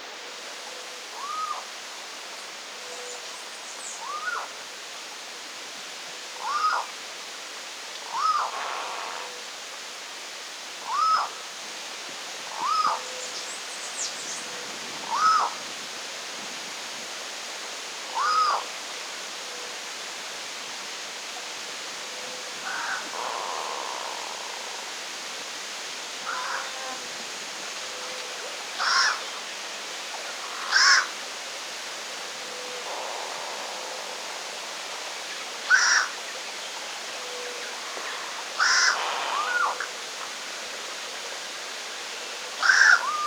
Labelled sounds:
Greater Ani (Crotophaga major)
- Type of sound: call
- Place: Rio Araguaia, Parque Estadual do Cantão, Pium, Tocantins, Brazil
- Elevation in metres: 160
- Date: 2000-01-15 10:50
- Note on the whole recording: DCB 299-8